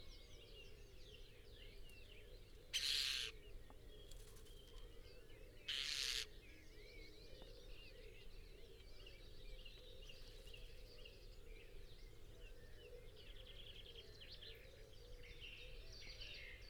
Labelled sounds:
Common Starling (Sturnus vulgaris)
- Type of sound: call
- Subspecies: vulgaris
- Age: adult
- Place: Ryedale District (near Helperthorpe), North Yorkshire, England, United Kingdom
- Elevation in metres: 80
- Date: 2020-05-09 05:53